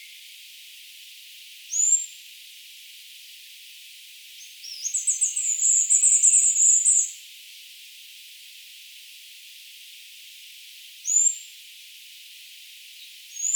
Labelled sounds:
Madeira Firecrest (Regulus madeirensis)